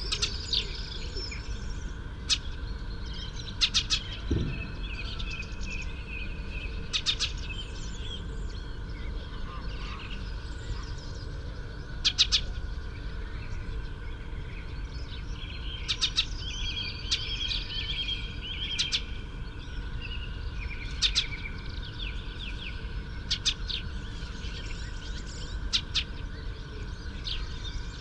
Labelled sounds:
Eurasian Tree Sparrow (Passer montanus)
- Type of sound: call